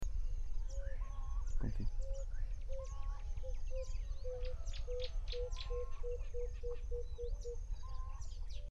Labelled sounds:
Blue-spotted Wood Dove (Turtur afer)
- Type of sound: song
- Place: Buruuli (near Masindi), Masindi, Western Region, Uganda
- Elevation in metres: 1100
- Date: 2000-10-15 08:00